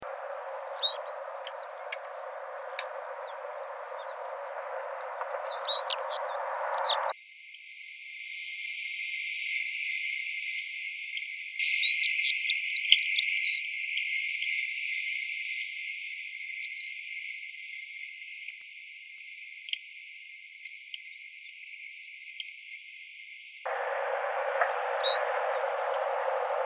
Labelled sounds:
White-rumped Snowfinch (Onychostruthus taczanowskii)
- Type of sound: song
- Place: Sichuan; Flower Lake on the edge of the Tibetan Plateau, nr Ruo Er Gai, China
- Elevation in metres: 3400
- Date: 2012-05-29 14:00
- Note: Due to excessive wind noise I had to filter this cut, especially in the middle section. The sonogram, however, is still clear